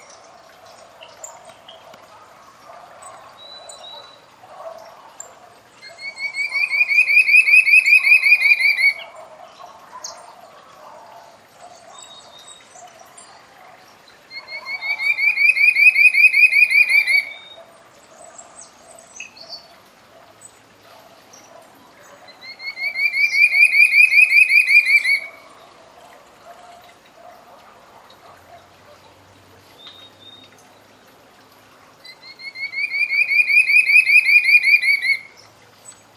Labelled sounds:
Red-billed Scythebill (Campylorhamphus trochilirostris)
- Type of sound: song